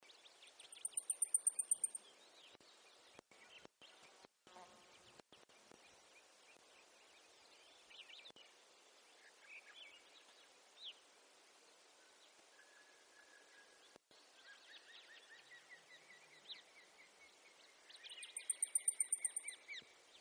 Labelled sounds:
Blackpoll Warbler (Setophaga striata)
- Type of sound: song
- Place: Hauke Creek, Denali National Park, Alaska, United States
- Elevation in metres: 710
- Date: 2014-06-07 10:33